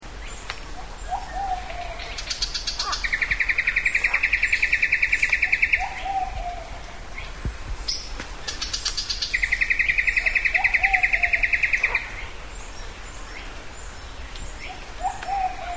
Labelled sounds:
Trilling Gnatwren (Ramphocaenus melanurus)
- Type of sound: Song
- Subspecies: sticturus
- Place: Flor d'Oro, Noel Kempff Mercado NP, Santa Cruz, Bolivia
- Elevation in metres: 200
- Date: 1994-03-09 10:00
- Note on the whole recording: The second part is after playback. Swamp trail. Along the water. Sunny